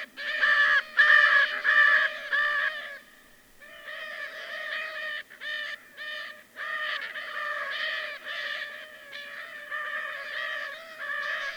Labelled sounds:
Lear's Macaw (Anodorhynchus leari)
- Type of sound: call